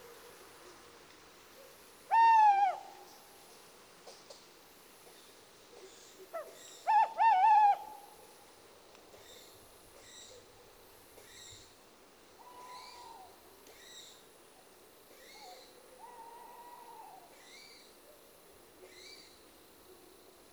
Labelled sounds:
Tawny Owl (Strix aluco)
- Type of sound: song, subsong
- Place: Galez, Hautes-Pyrénées, Occitanie, France
- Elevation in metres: 460
- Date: 2022-09-02 23:08